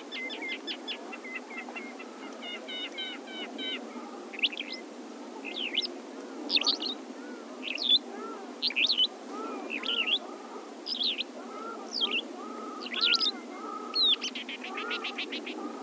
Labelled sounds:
Tibetan Lark (Melanocorypha maxima)
- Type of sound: song